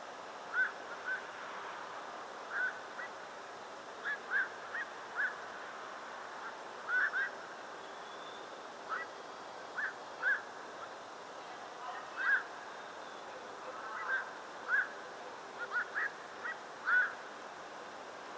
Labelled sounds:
Black-crowned Night Heron (Nycticorax nycticorax)
- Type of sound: nocturnal flight call